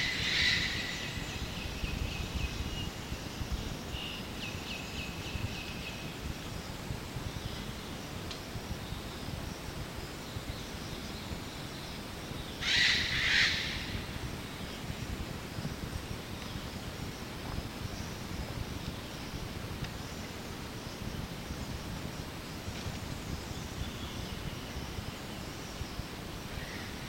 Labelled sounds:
Eclectus Parrot (Eclectus roratus)
- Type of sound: call